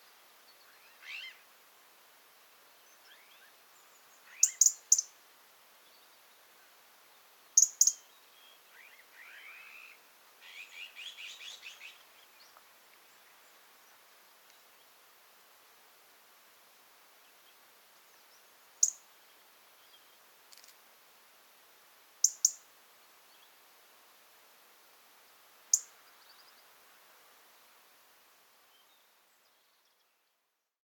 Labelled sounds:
European Robin (Erithacus rubecula)
- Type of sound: call